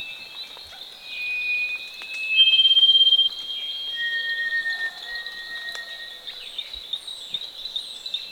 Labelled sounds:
Rufous-throated Solitaire (Myadestes genibarbis)
- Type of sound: song
- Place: Zapotén, Independencia, Dominican Republic
- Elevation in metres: 1400
- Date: 2012-03-19
- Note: Song from a bird shortly after dawn, many birds singing in the area